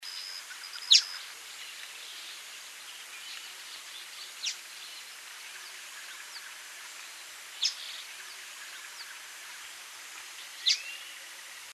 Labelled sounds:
Caqueta Seedeater (Sporophila murallae)
- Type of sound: call
- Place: Rio Purus, Santa Rosa do Purus, Acre, Brazil
- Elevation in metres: 200
- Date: 2008-08-05 12:03
- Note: DCB 626-5u, in riparian vegetation with shrubs, grass and Cecropias, on a river island